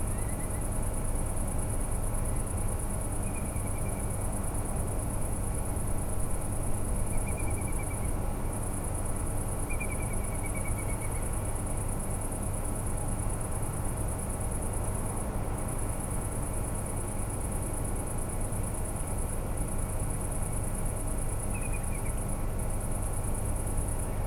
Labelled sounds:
Eurasian Whimbrel (Numenius phaeopus)
- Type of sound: nocturnal flight call